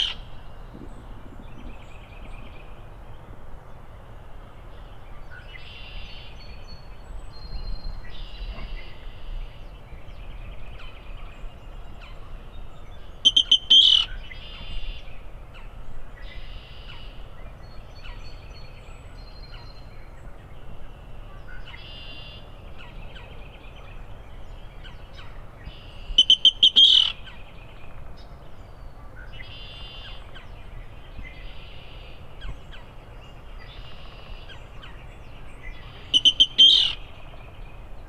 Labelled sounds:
Virginia Rail (Rallus limicola)
- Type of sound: call